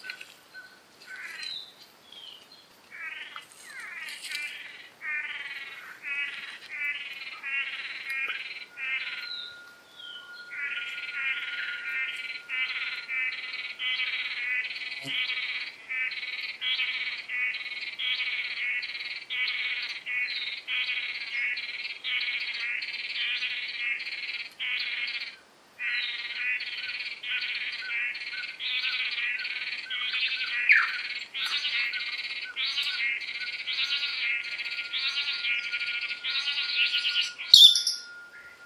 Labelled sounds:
Blue-backed Manakin (Chiroxiphia pareola)
- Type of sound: song